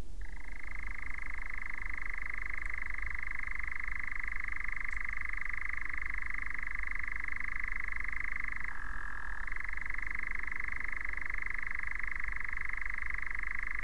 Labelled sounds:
European Nightjar (Caprimulgus europaeus)